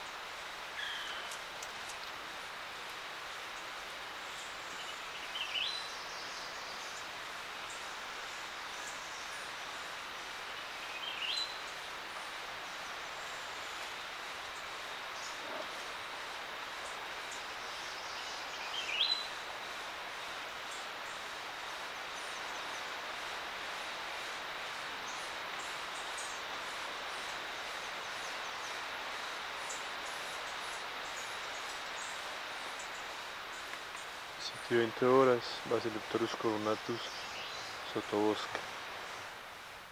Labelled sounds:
Russet-crowned Warbler (Myiothlypis coronata)
- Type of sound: song